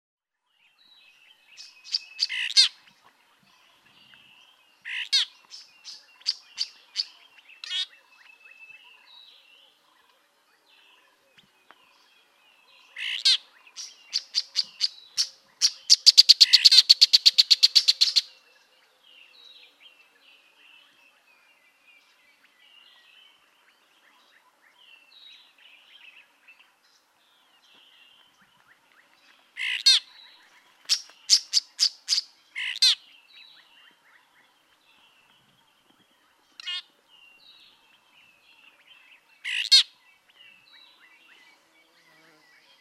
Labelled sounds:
Glossy-backed Drongo (Dicrurus divaricatus)
- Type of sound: song
- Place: Negele - Yabello road, Ethiopia
- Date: 2015-12-14 8:00
- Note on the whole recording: ID only based on distribution